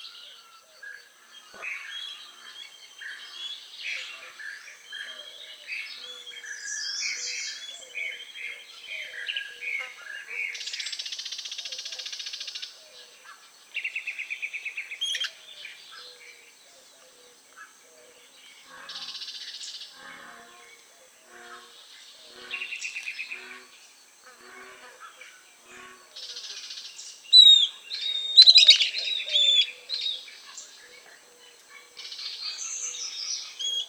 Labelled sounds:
Northern Beardless Tyrannulet (Camptostoma imberbe)
- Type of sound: call